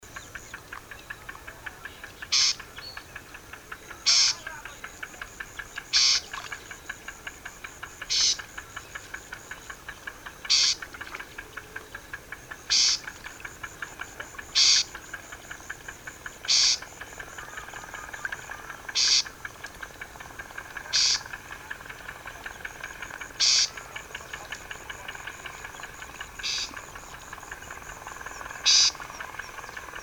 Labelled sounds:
Paddyfield Warbler (Acrocephalus agricola)
- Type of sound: call
- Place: saldi pond, India
- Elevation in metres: 110
- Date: 2014-01-20 09:30